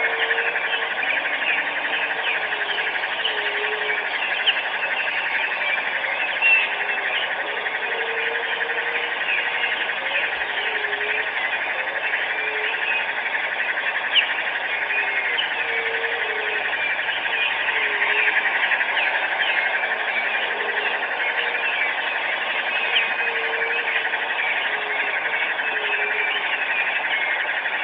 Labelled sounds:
Greater Ani (Crotophaga major)
- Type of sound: song